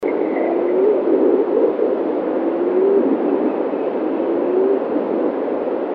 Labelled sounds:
Malagasy Turtle Dove (Nesoenas picturatus)
- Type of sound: song
- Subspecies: picturatus
- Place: Berenty Private Reserve, Madagascar
- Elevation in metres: 30
- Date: 2012-11-05